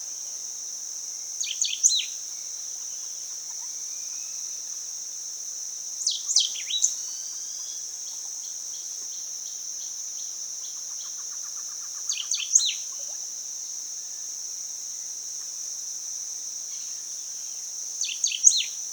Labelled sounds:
Rusty Sparrow (Aimophila rufescens)
- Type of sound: song